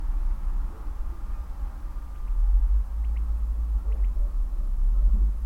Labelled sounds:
Common Quail (Coturnix coturnix)
- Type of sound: nocturnal flight call
- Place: Great Britain, North Yorkshire, England, United Kingdom
- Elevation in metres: 30
- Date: 2021-06-10 02:00